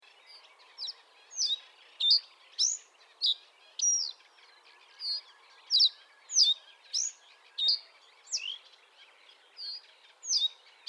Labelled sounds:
Common Reed Bunting (Emberiza schoeniclus)
- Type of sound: song
- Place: Arles, Bouches-du-Rhône, Provence-Alpes-Côte d'Azur, France
- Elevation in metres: 1
- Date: 2016-04-20 06:30
- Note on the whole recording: à proximité d'un étang, dans les buissons et roselière, séquence assez longue